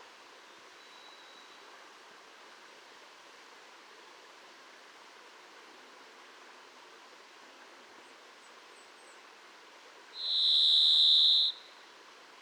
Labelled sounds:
Varied Thrush (Ixoreus naevius)
- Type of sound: song